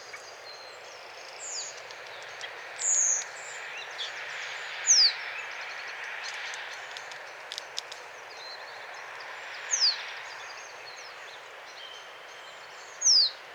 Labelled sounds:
Common Reed Bunting (Emberiza schoeniclus)
- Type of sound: call